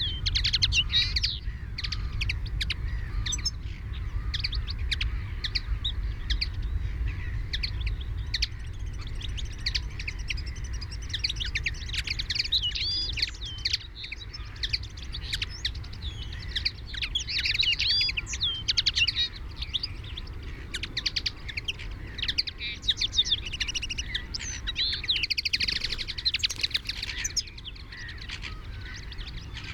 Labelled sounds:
Common Linnet (Linaria cannabina)